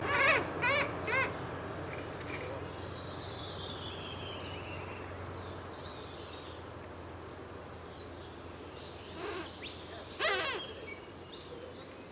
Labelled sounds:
Cooper's Hawk (Accipiter cooperii)
- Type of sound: call
- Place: Big Dalton Canyon, Glendora, Los Angeles County, California, United States
- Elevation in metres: 380
- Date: 2013-03-16 10:44
- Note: Natural vocalizations by Cooper's hawks while mating. Recorded at a range of about 20 meters. Habitat: canyon with a brook, many live oaks, some sycamores, Mexican elderberry, white alders, bigcone Douglas fir, and nearby hillsides with chaparral. Equipment: Olympus LS-10S equipped with a Telinga 22 inch paraboloid and a Sennheiser ME62 microphone. Modifications to the file: cropped